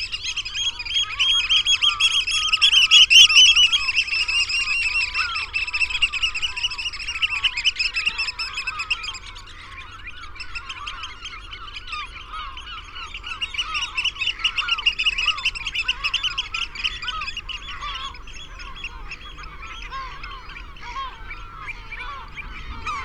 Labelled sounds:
Eurasian Oystercatcher (Haematopus ostralegus)